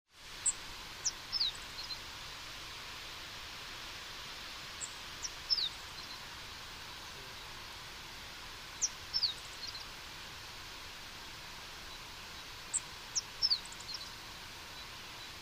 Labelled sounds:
Meadow Bunting (Emberiza cioides)
- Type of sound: song
- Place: Ile Alatau NP--Kaskelen Valley, Kazakhstan
- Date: 2023-05-17 09:00